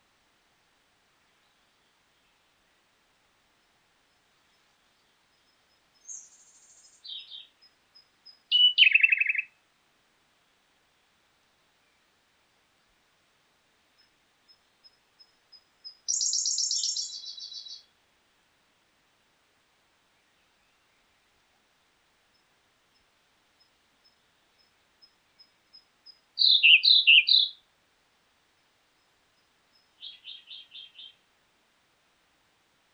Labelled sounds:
Siberian Blue Robin (Larvivora cyane)
- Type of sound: song